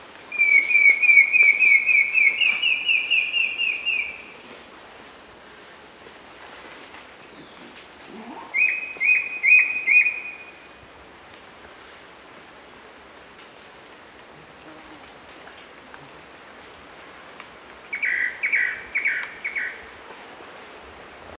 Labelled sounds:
Lawrence's Thrush (Turdus lawrencii)
- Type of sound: song